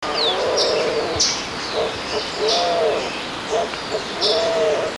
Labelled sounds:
Spot-winged Pigeon (Patagioenas maculosa)
- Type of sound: typical coos
- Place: Huacarpay surrounding area - Cusco, Peru
- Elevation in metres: 3100
- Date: 2008-01-20 09:00